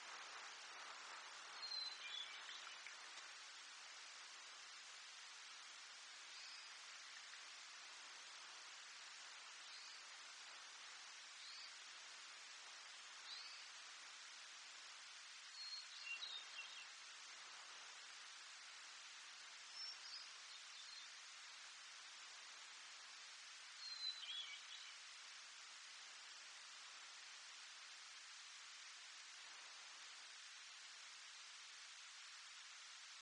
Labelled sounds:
Hermit Thrush (Catharus guttatus)
- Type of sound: song